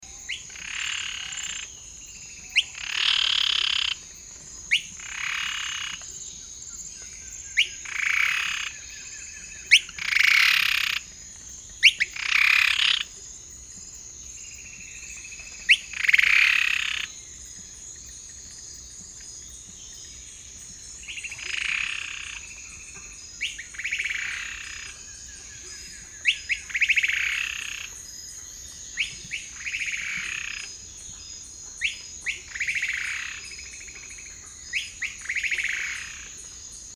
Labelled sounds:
Brown-rumped Foliage-gleaner (Automolus melanopezus)
- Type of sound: call, song
- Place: Yasuní Research Station, Parque Nacional Yasuní, Orellana, Ecuador
- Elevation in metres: 250
- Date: 2010-08-23 06:30